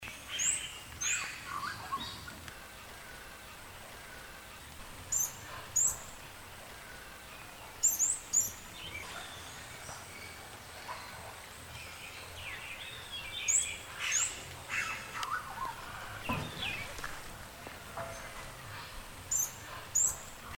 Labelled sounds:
Lafresnaye's Piculet (Picumnus lafresnayi)
- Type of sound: call
- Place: Finca San Jorge, Morelia/Caquetá, Colombia
- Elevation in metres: 240
- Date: 2021-03-05 09:30